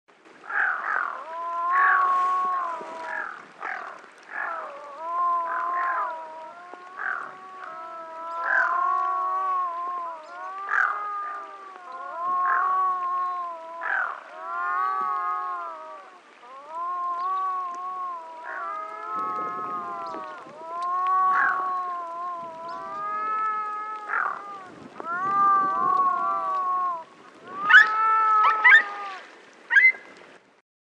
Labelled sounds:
Pacific Loon (Gavia pacifica)
- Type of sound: call
- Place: Chukotka, Meinopilgino, Russian Federation
- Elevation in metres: 50